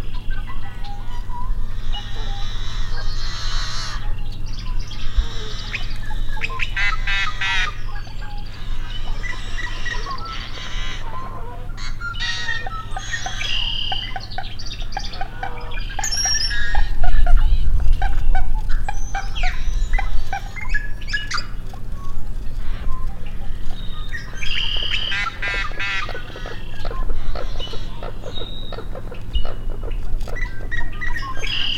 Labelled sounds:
Yellow-headed Blackbird (Xanthocephalus xanthocephalus)
- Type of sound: song